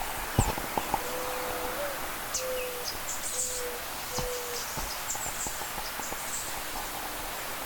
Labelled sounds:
Black-faced Grassquit (Melanospiza bicolor)
- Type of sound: call, song
- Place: Castries, St. Lucia, St Lucia
- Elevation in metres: 45
- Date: 1994-04-23